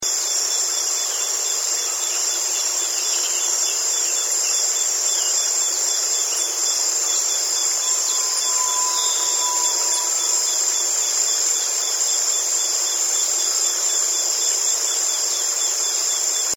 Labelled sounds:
Black Tinamou (Tinamus osgoodi)
- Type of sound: song
- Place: Megantoni Camp 1, Cusco dept., Peru
- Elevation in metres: 840
- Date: 2004-04-28 5:35
- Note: Natural song at dusk from across valley